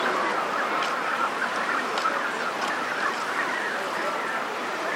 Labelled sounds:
Brandt's Cormorant (Urile penicillatus)
- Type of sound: begging call, call
- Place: Cannery Row, Monterey County, California, United States
- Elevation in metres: 0
- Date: 2016-07-25 18:05
- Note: Recording of a colony on an offshore platform, area was crowded with people and couldn't get close to the rock so a lot of background noise. High pass filter ran and amplified same colony as XC354689 and background of XC354690